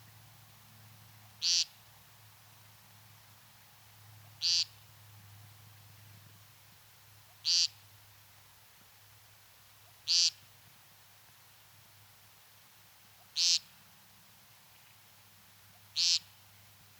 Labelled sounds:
American Woodcock (Scolopax minor)
- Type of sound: call